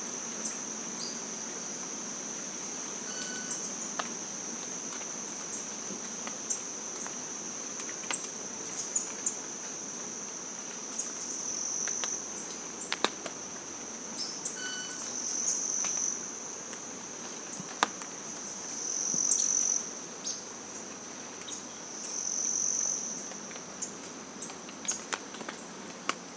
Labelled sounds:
Club-winged Manakin (Machaeropterus deliciosus)
- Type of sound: song
- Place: Septimo Paraiso, Mindo, Pichincha, Ecuador
- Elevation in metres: 1400
- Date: 2014-12-24 11:00
- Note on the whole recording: The bird was heard from a downhill thicket and could not see the bird